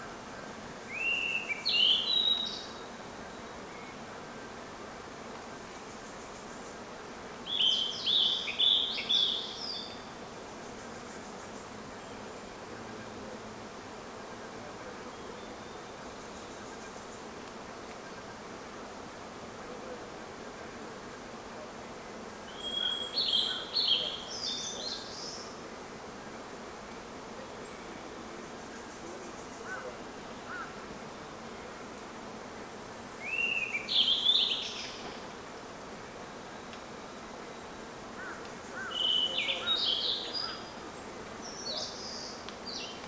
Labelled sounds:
Yellow-rumped Flycatcher (Ficedula zanthopygia)
- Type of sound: song